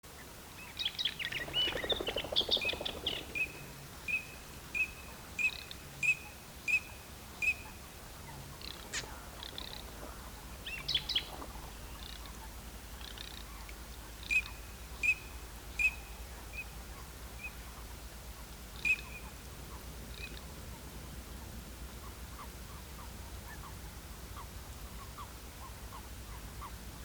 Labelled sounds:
Eurasian Teal (Anas crecca)
- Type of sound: flight call
- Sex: male
- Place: Priyutnoye, Priyutnenskiy rayon, Respublika Kalmykiya, Russian Federation
- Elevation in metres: 20
- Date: 2017-04-14 02:30